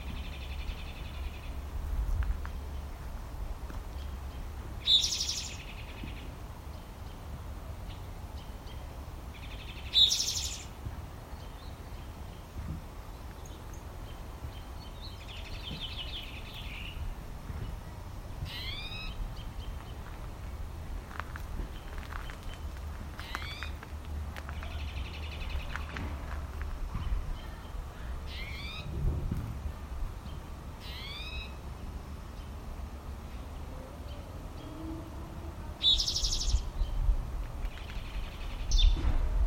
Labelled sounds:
Spotted Towhee (Pipilo maculatus)